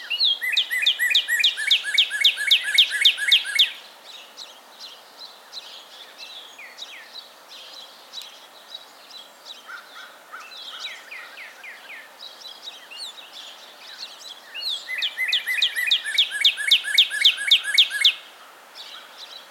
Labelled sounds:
Northern Cardinal (Cardinalis cardinalis)
- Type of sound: song